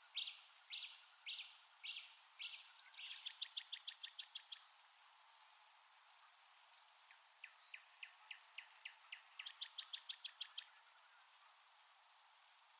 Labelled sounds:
Tumbes Sparrow (Rhynchospiza stolzmanni)
- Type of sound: song